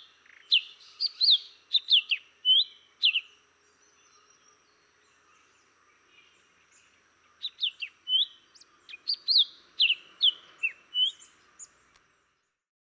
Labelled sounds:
Jerdon's Leafbird (Chloropsis jerdoni)
- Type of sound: song